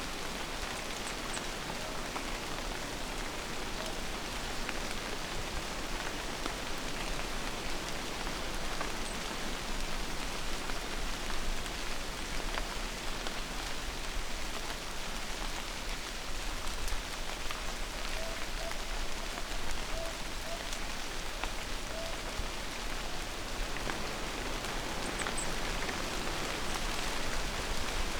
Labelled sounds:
Spectacled Tetraka (Xanthomixis zosterops)
- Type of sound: call